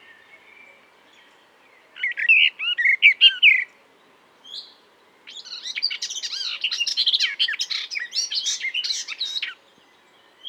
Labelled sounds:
Garden Warbler (Sylvia borin)
- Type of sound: song